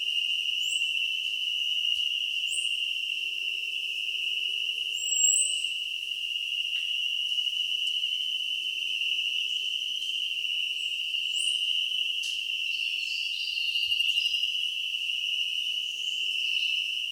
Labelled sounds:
Golden-breasted Fruiteater (Pipreola aureopectus)
- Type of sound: call